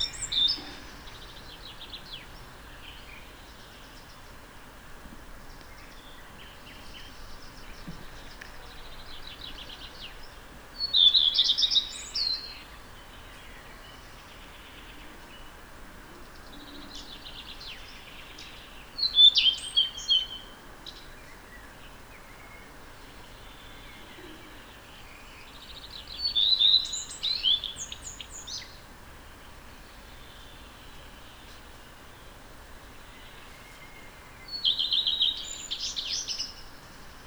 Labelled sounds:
Common Redstart (Phoenicurus phoenicurus)
- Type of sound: song